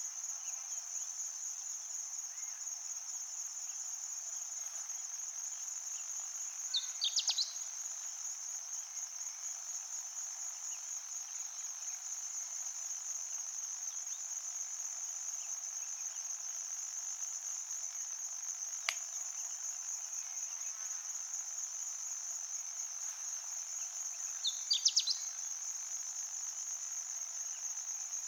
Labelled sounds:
Pale-footed Bush Warbler (Urosphena pallidipes)
- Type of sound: song